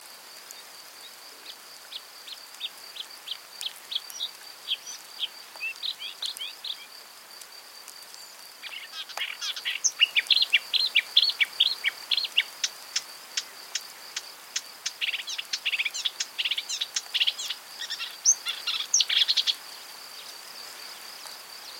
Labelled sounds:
Marsh Warbler (Acrocephalus palustris)
- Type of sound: song
- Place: Dillingen a.d.Donau (near Gundelfingen an der Donau), Bavarian Swabia, Bavaria, Germany
- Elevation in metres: 440
- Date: 2014-06-01 18:00